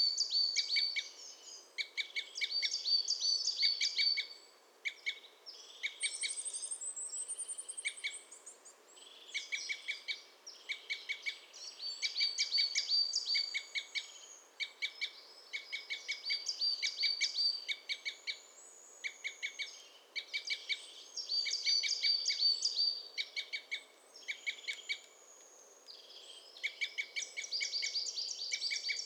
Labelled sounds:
Red Crossbill (Loxia curvirostra)